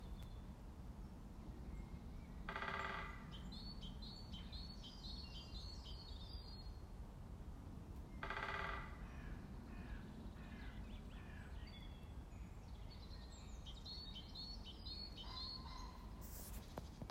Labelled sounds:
Great Spotted Woodpecker (Dendrocopos major)
- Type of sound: drumming
- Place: Great Britain, Windsor and Maidenhead, England, United Kingdom
- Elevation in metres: 70
- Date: 2019-04-29 07:30
- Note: Which woodpecker is this?